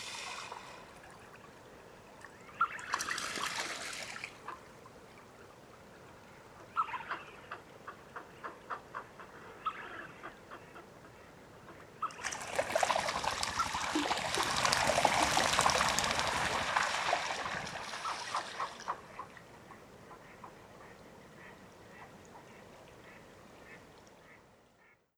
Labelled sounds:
Tufted Duck (Aythya fuligula)